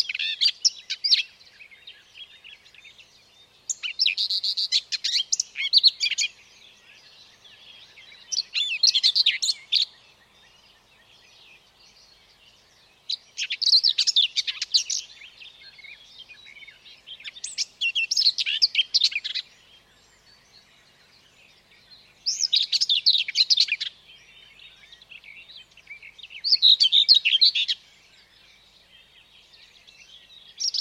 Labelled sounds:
Common Whitethroat (Curruca communis)
- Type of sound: song